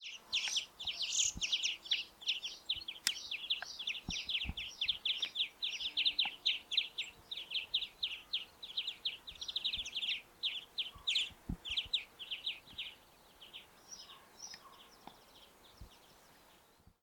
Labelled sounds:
European Greenfinch (Chloris chloris)
- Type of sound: begging call
- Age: juvenile
- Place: Lower Killeens Road, Cork, County Cork, Ireland
- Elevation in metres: 50
- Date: 2020-06-01 11:20
- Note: Calls from some fledged juvenile European Greenfinches, with some calls from an adult bird also. Noise reduction applied, otherwise minimal editing